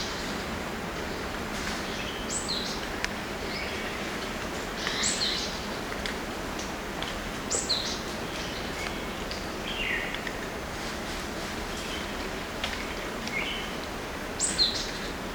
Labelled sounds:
Cinereous Tit (Parus cinereus)
- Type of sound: call